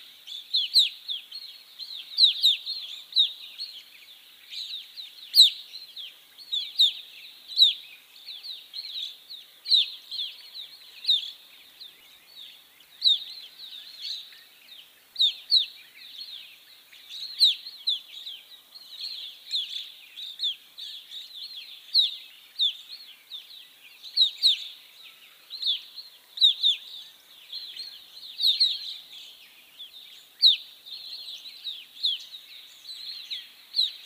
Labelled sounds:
Evening Grosbeak (Hesperiphona vespertina)
- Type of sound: call